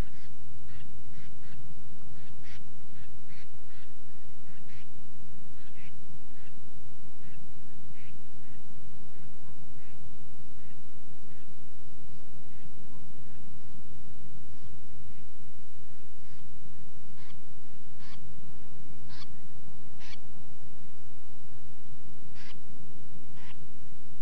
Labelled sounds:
Common Snipe (Gallinago gallinago)
- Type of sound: nocturnal flight call